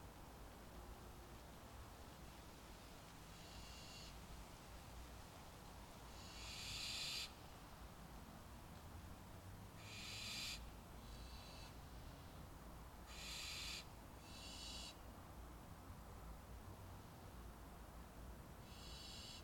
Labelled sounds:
Western Barn Owl (Tyto alba)